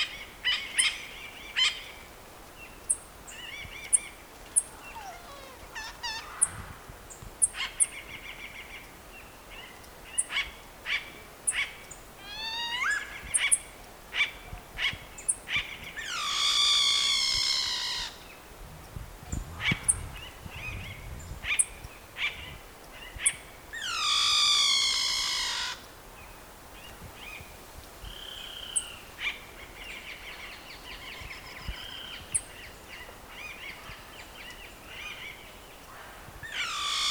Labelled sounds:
Northern Mountain Cacique (Cacicus leucoramphus)